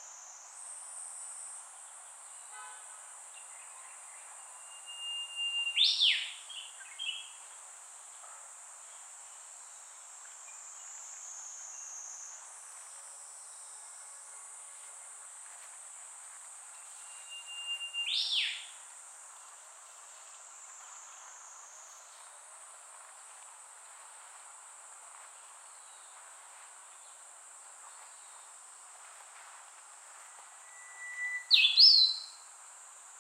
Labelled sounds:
Brown-flanked Bush Warbler (Horornis fortipes)
- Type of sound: song